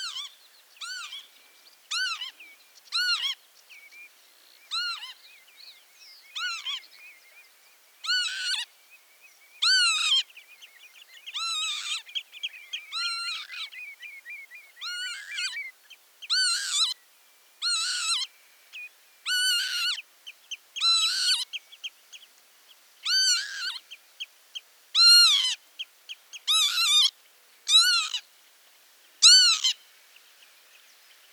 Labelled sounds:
Northern Lapwing (Vanellus vanellus)